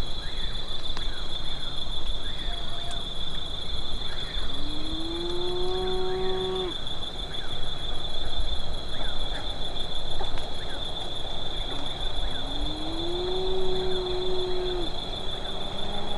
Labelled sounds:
Rufescent Tiger Heron (Tigrisoma lineatum)
- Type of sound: moan